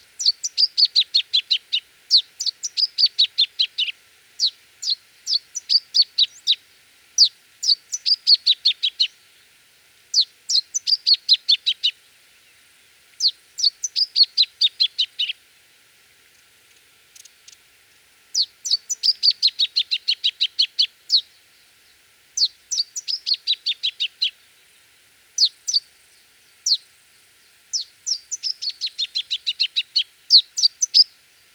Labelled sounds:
Masked Yellowthroat (Geothlypis aequinoctialis)
- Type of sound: song